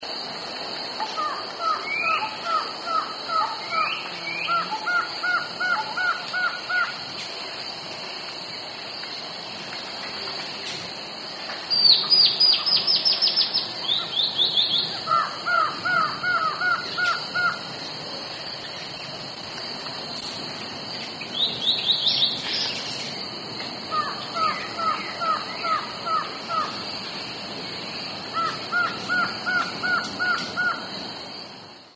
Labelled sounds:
White-shouldered Antshrike (Thamnophilus aethiops)
- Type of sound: song
- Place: Alta Floresta, Mato Grosso. Near Hotel Floresta Amazônica, Brazil
- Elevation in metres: 260
- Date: 2000-09-11 06:40
- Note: Terra firme forest fragment. After playback